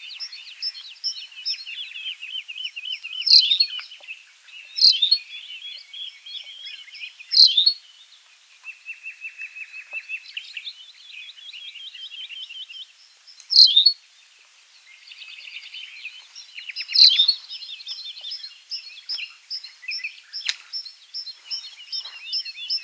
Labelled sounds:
Tawny Pipit (Anthus campestris)
- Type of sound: song